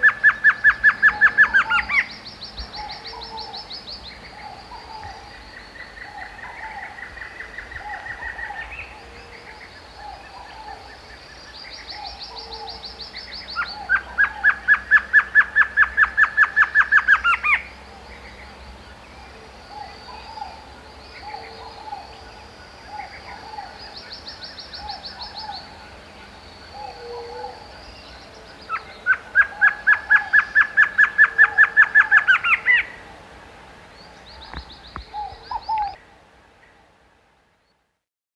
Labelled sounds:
Black-crested Antshrike (Sakesphorus canadensis)
- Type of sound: song